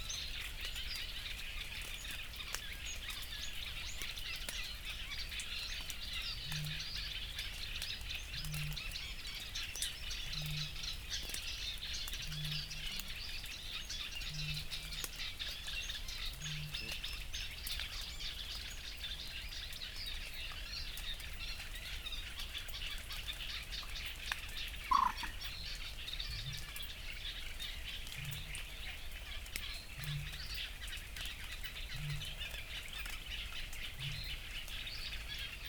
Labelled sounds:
Eurasian Bittern (Botaurus stellaris)
- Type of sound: song